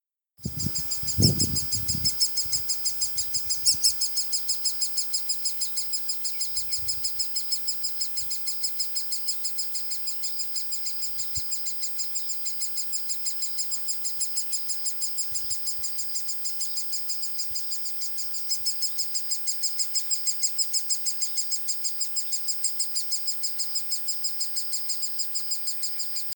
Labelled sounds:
Great Spotted Woodpecker (Dendrocopos major)
- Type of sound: begging call, hatchling or nestling
- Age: nestling
- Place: Pallars Jussà (near Pessonada), Lleida, Catalunya, Spain
- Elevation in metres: 950
- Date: 2019-05-22 14:30
- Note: Calls from juvenile(s) on nest High-pass 1000hz Normalized -6db